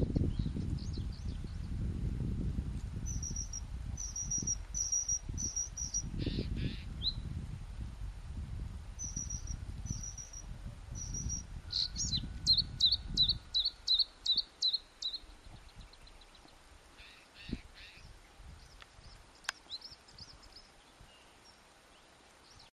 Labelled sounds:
Bluethroat (Luscinia svecica)